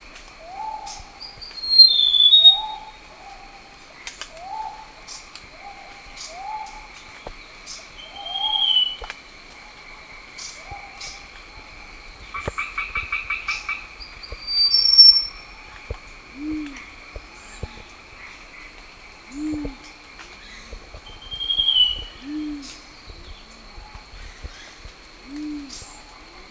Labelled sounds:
Mountain Tailorbird (Phyllergates cucullatus)
- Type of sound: alarm call, song
- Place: North Taliabu, Kepulauan Sula, North Maluku, Indonesia
- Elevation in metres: 800
- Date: 2013-12-07 17:00
- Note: Slight noise removal. Same as XC176895